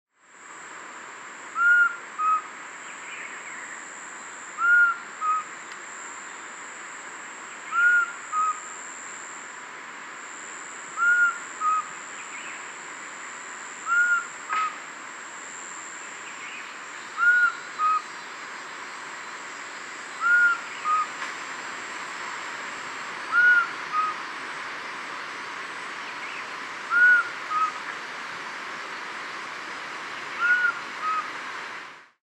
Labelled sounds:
Large-headed Flatbill (Ramphotrigon megacephalum)
- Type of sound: song
- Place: Mozeskreek area, W Suriname, Suriname
- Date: 2014-03-10 10:30